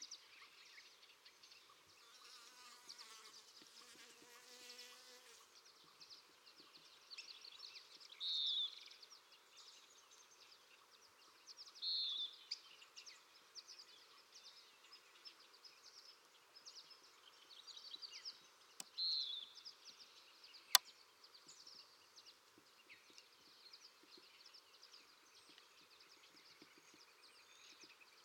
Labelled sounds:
Violet-green Swallow (Tachycineta thalassina)
- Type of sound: call